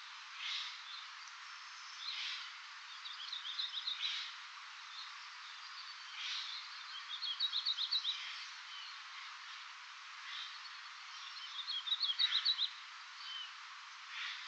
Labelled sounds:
Painted Whitestart (Myioborus pictus)
- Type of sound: song